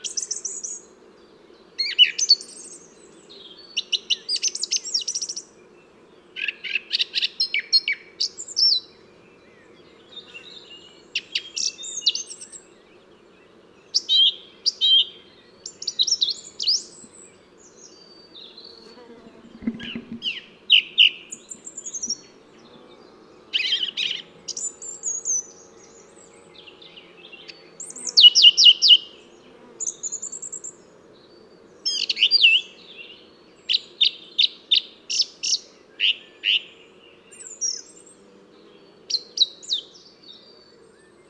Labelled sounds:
Song Thrush (Turdus philomelos)
- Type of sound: song